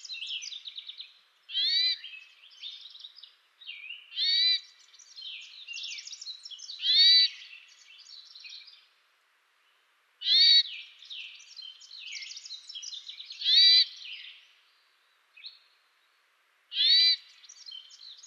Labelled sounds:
Hermit Thrush (Catharus guttatus)
- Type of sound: call